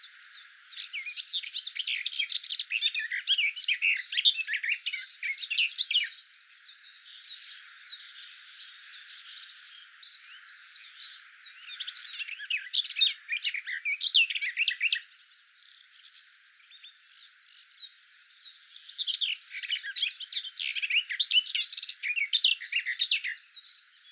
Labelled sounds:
Garden Warbler (Sylvia borin)
- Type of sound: song
- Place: Werkendam, Werkendam, Noord-Brabant, Netherlands
- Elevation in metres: 0
- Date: 2016-05-01 12:19